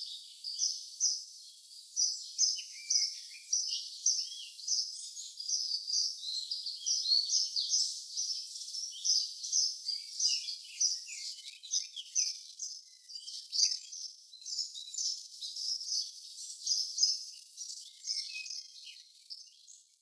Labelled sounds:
House Sparrow (Passer domesticus)
- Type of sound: call